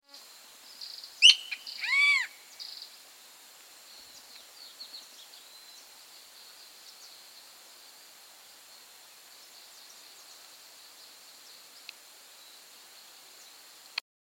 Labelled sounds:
Squirrel Cuckoo (Piaya cayana)
- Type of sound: song
- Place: Belo Oriente, Minas Gerais, Brazil
- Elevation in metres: 260
- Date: 2014-03-12 14:00